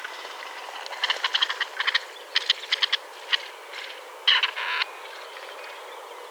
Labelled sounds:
Grey Partridge (Perdix perdix)
- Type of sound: flight call
- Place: Davron, Yvelines, Île-de-France, France
- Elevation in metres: 110
- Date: 2019-03-31 07:30